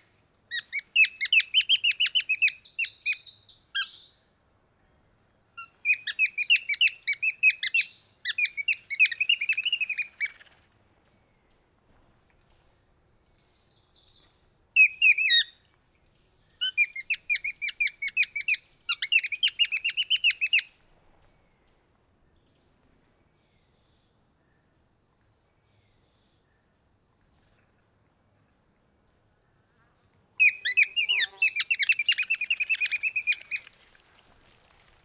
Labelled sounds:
Grey-collared Becard (Pachyramphus major)
- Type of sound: call